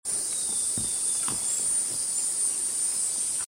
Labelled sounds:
Cinnamon Becard (Pachyramphus cinnamomeus)
- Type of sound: song
- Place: Reserva de la Biosfera Río Plátano - El Copo, frontera entre Olancho y Colon, Honduras
- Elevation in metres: 950
- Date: 2019-03-27 09:00